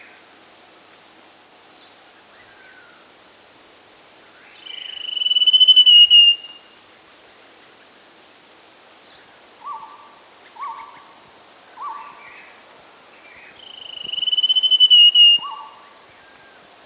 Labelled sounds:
Dark-backed Sibia (Heterophasia melanoleuca)
- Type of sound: song